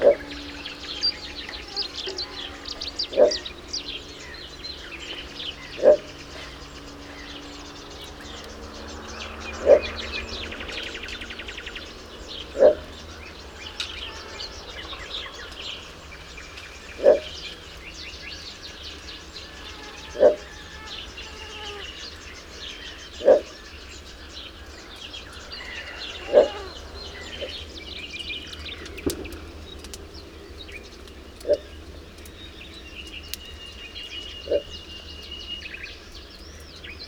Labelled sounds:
Little Bittern (Ixobrychus minutus)
- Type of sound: song